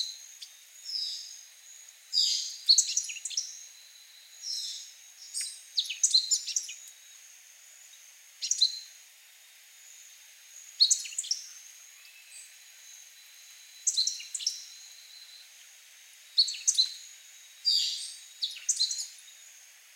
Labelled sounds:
Olive-backed Euphonia (Euphonia gouldi)
- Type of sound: song
- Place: The Lodge at Pico Bonito, Honduras
- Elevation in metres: 360
- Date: 2016-12-11 09:00